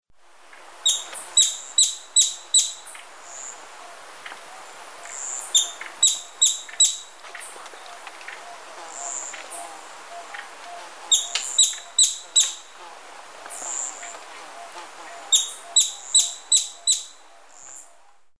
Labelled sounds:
Streak-capped Treehunter (Thripadectes virgaticeps)
- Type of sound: song
- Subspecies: virgaticeps
- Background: Toucan Barbet (Semnornis ramphastinus)
- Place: Pichincha: Mindo area, Ecuador
- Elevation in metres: 1700